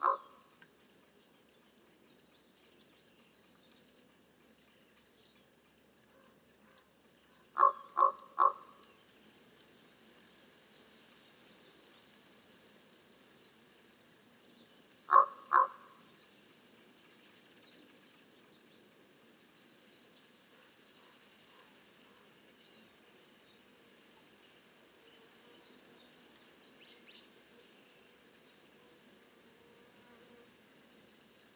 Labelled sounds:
Northern Raven (Corvus corax)
- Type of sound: call